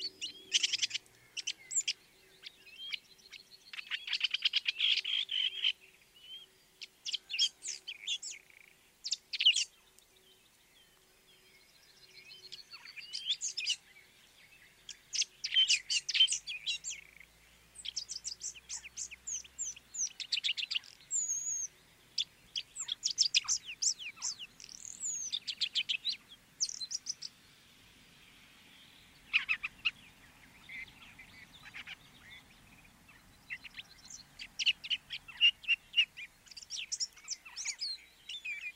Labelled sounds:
Red-backed Shrike (Lanius collurio)